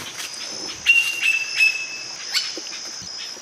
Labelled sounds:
Ochre-backed Woodpecker (Celeus ochraceus)
- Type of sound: call, song
- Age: adult
- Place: Monte Alegre Rio Paranã-Comunidade Sucuri-Bocão, Brazil
- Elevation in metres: 340
- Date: 2023-03-24 8:22
- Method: in the hand